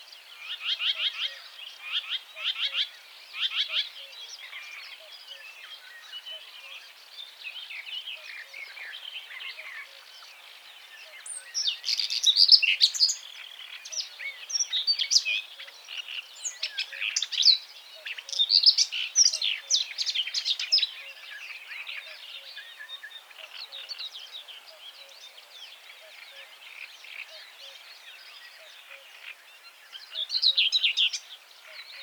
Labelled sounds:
Common Whitethroat (Curruca communis)